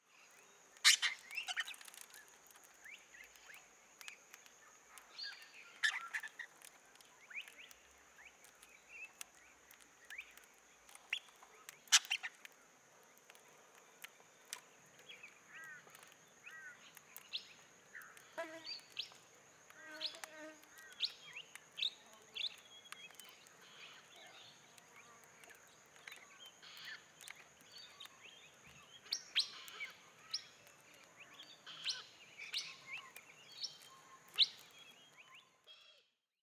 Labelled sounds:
Golden-shouldered Parrot (Psephotellus chrysopterygius)
- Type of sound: call
- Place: Artemis Station, Queensland, Australia
- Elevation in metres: 110
- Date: 2018-08-27 16:30
- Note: Soft-interaction calls while feeding with other typical calls towards end of cut